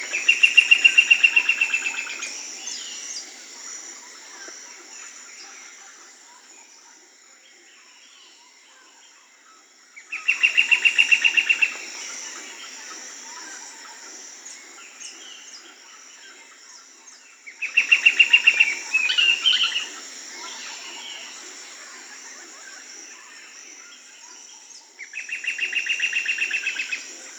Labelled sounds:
Dusky Antbird (Cercomacroides tyrannina)
- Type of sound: song
- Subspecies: tyrannina
- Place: Humedal de Yalare, south of San Lorenzo, Esmeraldas, Ecuador
- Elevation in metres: 30
- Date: 2001-04-07 00:00